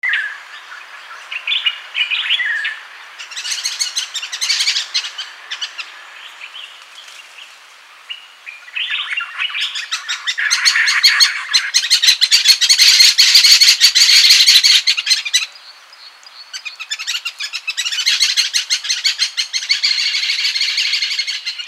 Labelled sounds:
Brown Babbler (Turdoides plebejus)
- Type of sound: communal chatter
- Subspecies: platycirca
- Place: Parc national de Bamako, Mali
- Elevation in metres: 360
- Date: 2015-10-10 08:36